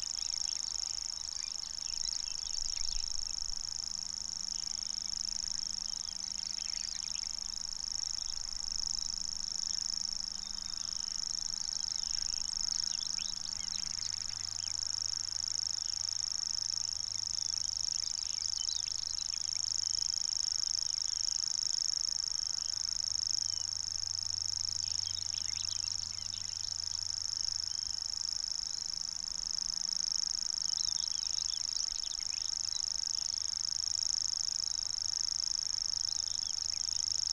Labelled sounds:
Common Grasshopper Warbler (Locustella naevia)
- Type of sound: song